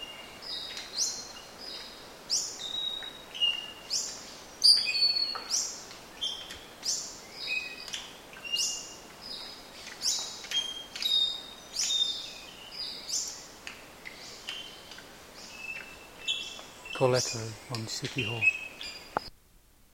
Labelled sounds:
Coleto (Sarcops calvus)